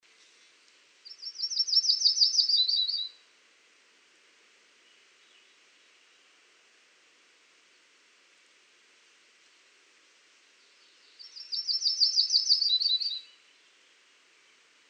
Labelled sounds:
Myrtle Warbler (Setophaga coronata)
- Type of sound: song
- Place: Denali entrance trails, Denali, Alaska, United States
- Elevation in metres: 550
- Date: 2016-06-06 16:30